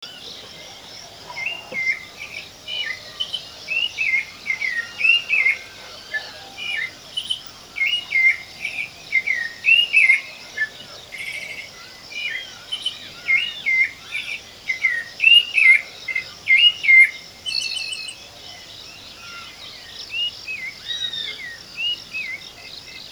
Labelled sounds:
Rufous-bellied Thrush (Turdus rufiventris)
- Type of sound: song
- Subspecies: rufiventris
- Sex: male
- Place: Pelotas, Pelotas, Rio Grande do Sul, Brazil
- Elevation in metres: 0
- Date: 2015-11-07 06:00